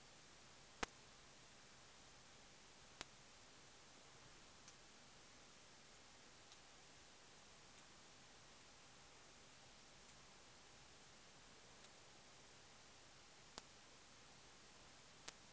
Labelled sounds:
Speckled Bush-cricket (Leptophyes punctatissima)
- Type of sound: calling song